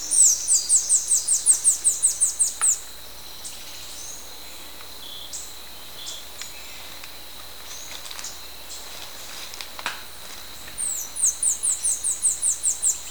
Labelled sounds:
Montane Woodcreeper (Lepidocolaptes lacrymiger)
- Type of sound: song
- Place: Bremen-Buenos Aires, Vereda Cruces, Filandia, Quindío, Colombia
- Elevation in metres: 1930
- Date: 2008-01-13 07:40